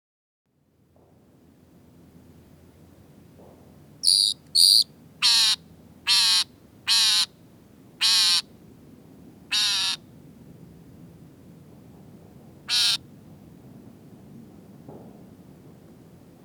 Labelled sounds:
Loggerhead Shrike (Lanius ludovicianus)
- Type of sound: call, song
- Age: adult
- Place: Las Lomitas Trail (near Phoenix), Maricopa County, Arizona, United States
- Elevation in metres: 460
- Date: 2020-01-19 09:30
- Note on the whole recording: Alarm call and song cut together from a longer recording. Sony A10 set up facing saguaro skeleton perch and left running